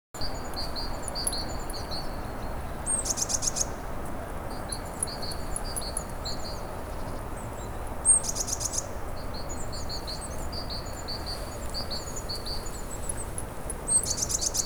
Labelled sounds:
Eurasian Blue Tit (Cyanistes caeruleus)
- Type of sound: song
- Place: Ivana Bukovčana (near Bratislava), Bratislava IV, Bratislavský kraj, Slovakia
- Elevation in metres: 160
- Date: 2022-01-15 08:00